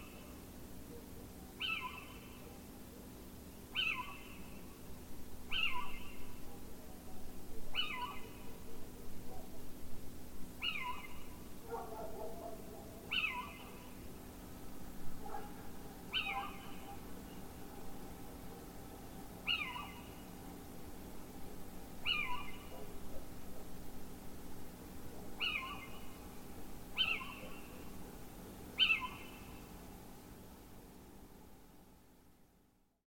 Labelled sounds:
Little Owl (Athene noctua)
- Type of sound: call